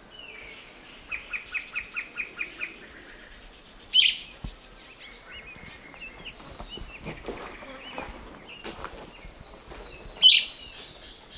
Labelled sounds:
Yellow-green Vireo (Vireo flavoviridis)
- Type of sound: song